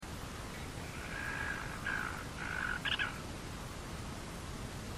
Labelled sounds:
Dot-winged Crake (Laterallus spiloptera)
- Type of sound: scold
- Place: Saco da Mangueira, Rio Grande, Rio Grande do Sul, Brazil
- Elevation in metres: 1
- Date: 2011-10-31 14:00
- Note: After playback; in saltmarsh